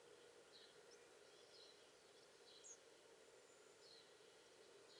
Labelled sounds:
Tree Pipit (Anthus trivialis)
- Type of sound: nocturnal flight call
- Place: Panazol, Haute-Vienne, Nouvelle-Aquitaine, France
- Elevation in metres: 300
- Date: 2020-04-25 05:25
- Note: Anthus trivialis_> 8kHz